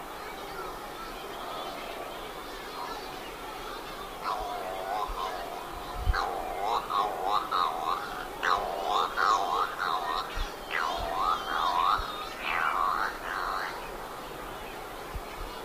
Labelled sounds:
Scopoli's Shearwater (Calonectris diomedea)
- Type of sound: song